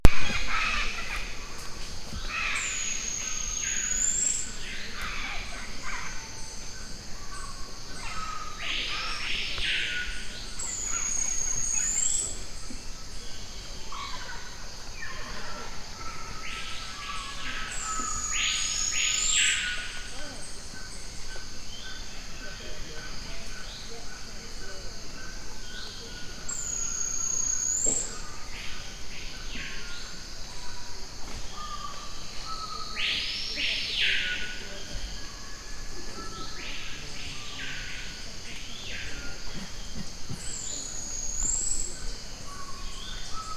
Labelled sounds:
Golden-crowned Spadebill (Platyrinchus coronatus)
- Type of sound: song
- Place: Bolivia
- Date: 2006-08-06
- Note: track T928